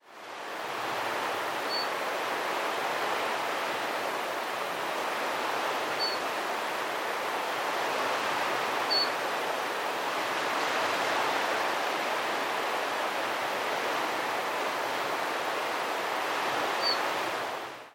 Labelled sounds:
Common Chiffchaff (Phylloscopus collybita)
- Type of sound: call
- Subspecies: tristis
- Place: Rechka Mishiha village at Baikal Ringing Station, Tankhoy, Irkutsk, Russian Federation
- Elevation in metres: 460
- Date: 2019-06-04 14:00